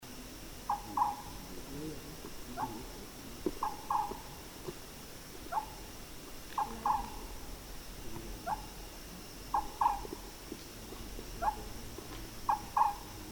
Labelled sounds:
Oriental Scops Owl (Otus sunia)
- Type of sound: call
- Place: am India vansda national park
- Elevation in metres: 10
- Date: 2012-03-11